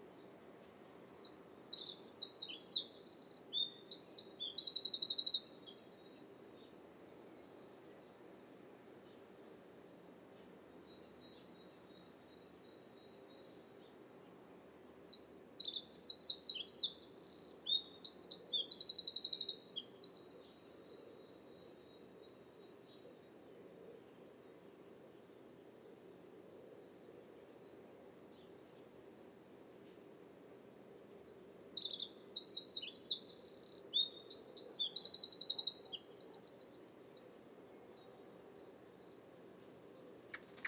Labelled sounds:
Eurasian Wren (Troglodytes troglodytes)
- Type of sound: song